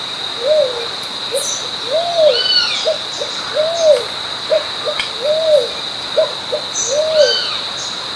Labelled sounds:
Pale-vented Pigeon (Patagioenas cayennensis)
- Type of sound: song
- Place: Silvânia, Goiás, Floresta Nacional de Silvânia., Brazil
- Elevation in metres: 950
- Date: 2019-02-02 7:22